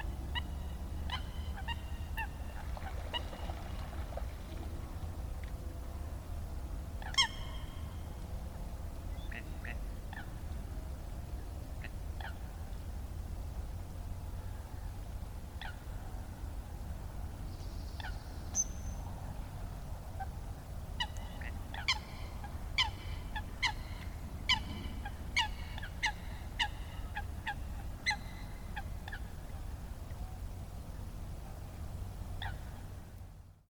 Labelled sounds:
Gadwall (Mareca strepera)
- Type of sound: call